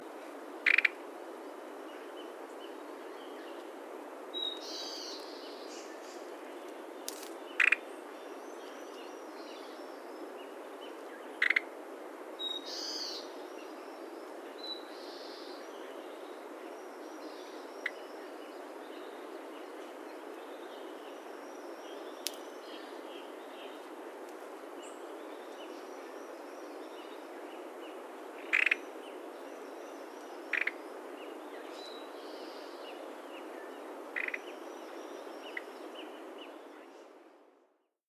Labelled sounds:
Ochre-faced Tody-Flycatcher (Poecilotriccus plumbeiceps)
- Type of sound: call
- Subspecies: plumbeiceps
- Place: Itatiaia National Park, Três Picos trail, Itatiaia, Rio de Janeiro, Brazil
- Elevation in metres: 1200
- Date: 2016-08-28 07:30
- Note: different ind. than XC333053